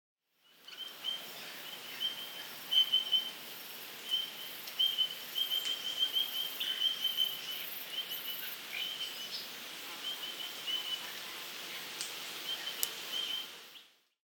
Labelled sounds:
Spotted Pardalote (Pardalotus punctatus)
- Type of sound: call
- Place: Barren Grounds, New South Wales, Australia
- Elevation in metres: 600
- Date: 2012-10-16 09:30